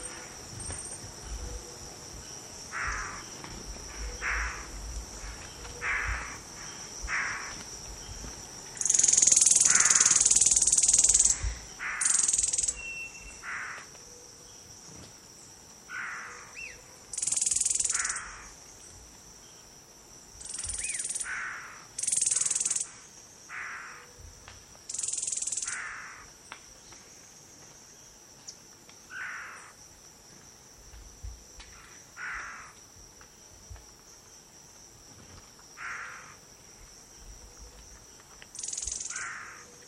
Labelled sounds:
Rufous-backed Stipplethroat (Epinecrophylla haematonota)
- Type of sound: song